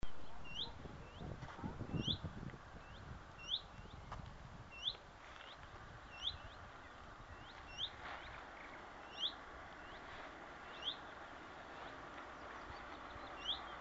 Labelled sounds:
Common Redstart (Phoenicurus phoenicurus)
- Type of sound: call
- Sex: male
- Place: Cheboksary, gorod Cheboksary, Chuvashia, Russian Federation
- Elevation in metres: 70
- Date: 2013-05-07 18:00